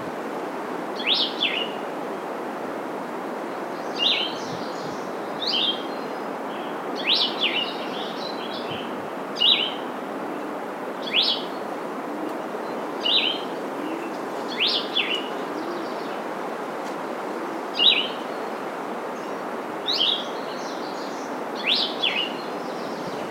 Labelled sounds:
Cassin's Vireo (Vireo cassinii)
- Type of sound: song